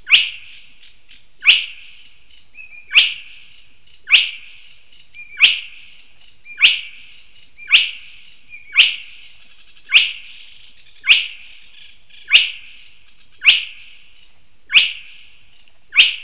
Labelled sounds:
Spotted Crake (Porzana porzana)
- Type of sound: song